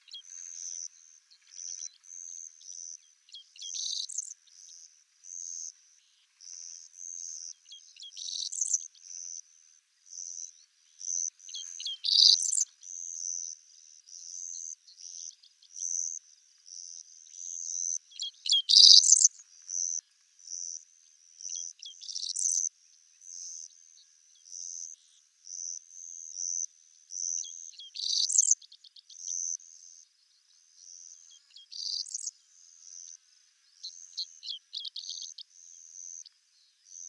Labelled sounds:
Dickcissel (Spiza americana)
- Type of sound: song